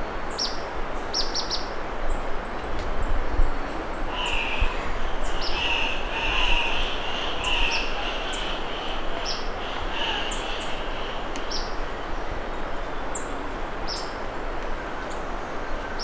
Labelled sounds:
Andean Cock-of-the-rock (Rupicola peruvianus)
- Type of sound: call